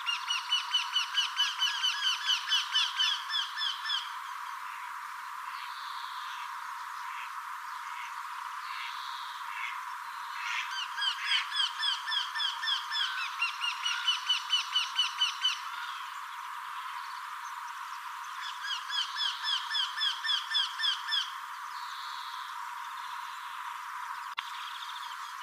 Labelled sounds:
Eurasian Wryneck (Jynx torquilla)
- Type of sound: song